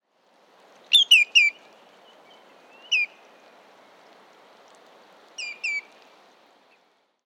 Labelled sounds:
Common Greenshank (Tringa nebularia)
- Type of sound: flight call
- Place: Touza das Aceñas, O Carreirón, Arousa, Pontevedra, Galicia, Spain
- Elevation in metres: 0
- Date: 2024-01-19 16:00
- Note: SNR 52 (ISO/ITU)